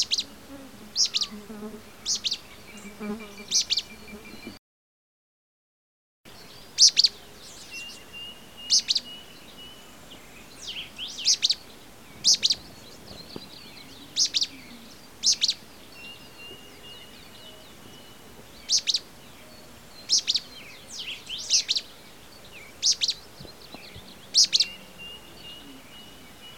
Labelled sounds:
Pale-breasted Spinetail (Synallaxis albescens)
- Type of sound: song